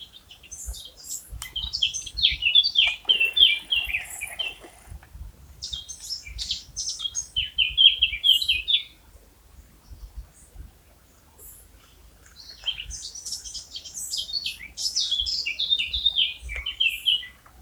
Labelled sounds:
Eurasian Blackcap (Sylvia atricapilla)
- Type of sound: song
- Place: Campi Flegrei, Italy
- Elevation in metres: 100
- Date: 2017-06-24 13:35